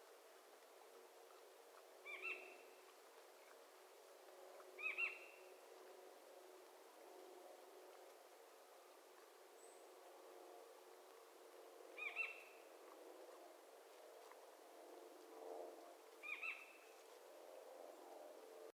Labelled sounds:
Eurasian Golden Oriole (Oriolus oriolus)
- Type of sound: call